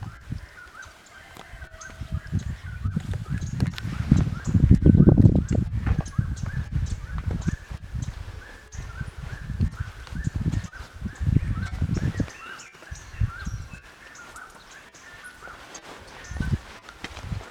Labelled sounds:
Buffy-crowned Wood Partridge (Dendrortyx leucophrys)
- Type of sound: song
- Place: Rió Chiquito, Chalatenango, El Salvador
- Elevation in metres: 2100
- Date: 2018-02-24 07:00